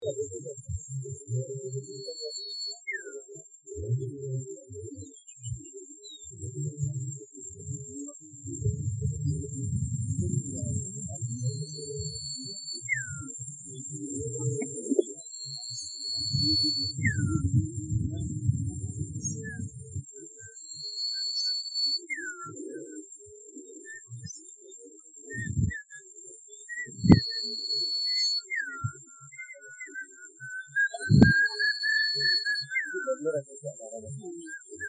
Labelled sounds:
Common Iora (Aegithina tiphia)
- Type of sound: call, song
- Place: Bhitarkanika, Kendrapara, Odisha, India
- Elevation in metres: 0
- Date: 2022-04-09 06:25